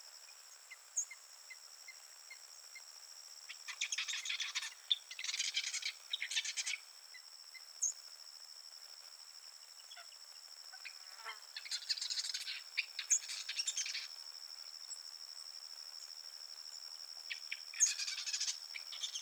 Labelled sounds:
Marsh Wren (Cistothorus palustris)
- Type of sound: subsong